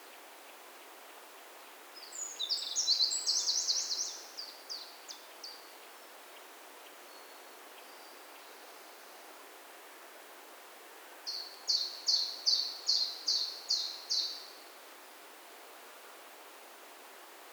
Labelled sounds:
Eurasian Wren (Troglodytes troglodytes)
- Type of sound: song